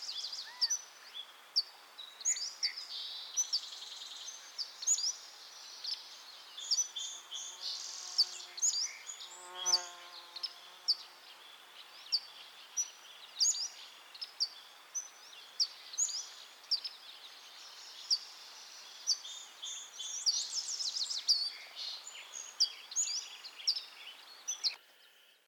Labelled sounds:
Pacific-slope Flycatcher (Empidonax difficilis)
- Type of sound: song